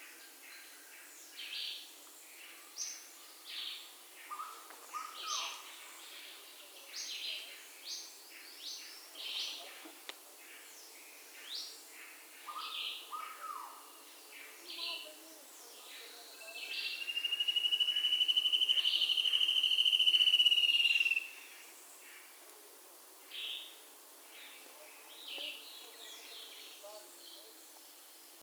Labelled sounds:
Spot-backed Antshrike (Hypoedaleus guttatus)
- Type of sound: song